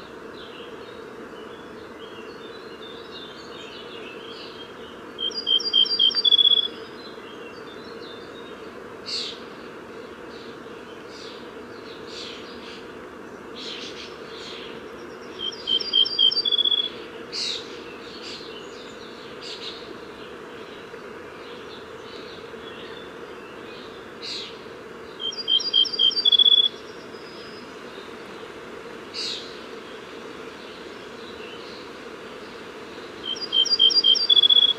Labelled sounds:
Ortolan Bunting (Emberiza hortulana)
- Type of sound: song